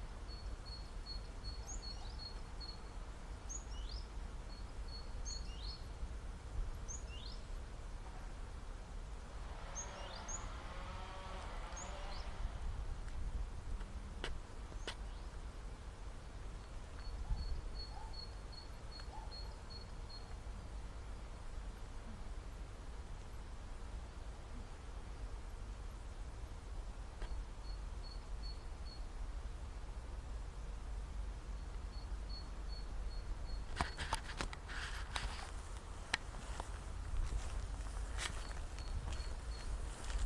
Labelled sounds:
Great Tit (Parus major)
- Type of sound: song